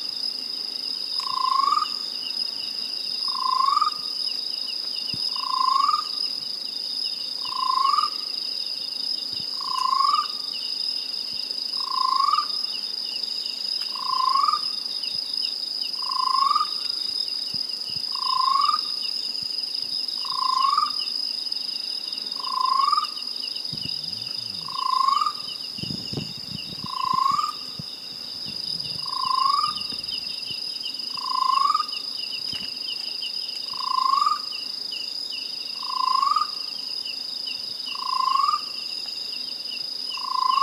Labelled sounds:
Lühder's Bushshrike (Laniarius luehderi)
- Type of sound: song